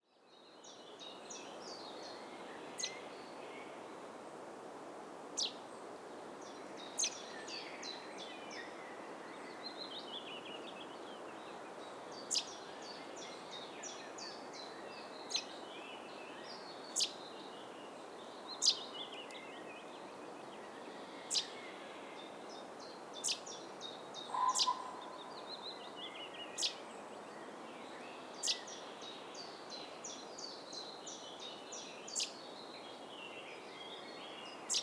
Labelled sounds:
Common Chaffinch (Fringilla coelebs)
- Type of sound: call
- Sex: male
- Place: Gmina Wyry (near Wyry), Powiat mikołowski, Śląskie, Poland
- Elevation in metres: 240
- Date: 2021-05-12 19:39
- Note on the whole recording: The same bird as XC647764. Edge of a forest, ME 66, Tascam DR-100 MK III